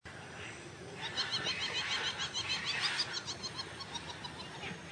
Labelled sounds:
Wattled Jacana (Jacana jacana)
- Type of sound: call
- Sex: female, male
- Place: Along Río Guaycurú, Bermejo Department, Chaco Province, Argentina
- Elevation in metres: 60
- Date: 2000-08-22 06:30
- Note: Calls of a flying jacana among the chachalaca choruses